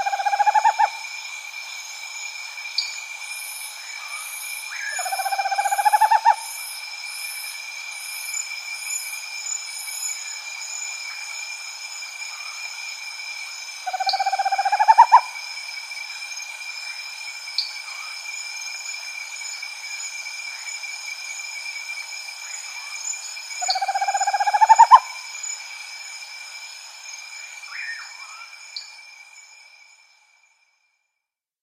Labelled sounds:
Tropical Screech Owl (Megascops choliba)
- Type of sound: song